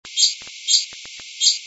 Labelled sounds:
Magnolia Warbler (Setophaga magnolia)
- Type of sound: call, call-repeated twice
- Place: Lamanai Archaeological Site, Indian Church Village, Orangewalk Distric, Belize
- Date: 2005-03-23